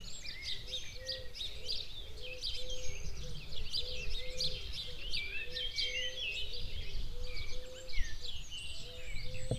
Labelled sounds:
Eurasian Collared Dove (Streptopelia decaocto)
- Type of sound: song
- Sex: male
- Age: adult
- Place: Paul da Pedreira do Cabo Da Praia, Praia da Vitória, Azores, Portugal
- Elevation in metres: 0
- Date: 2023-06-20 10:50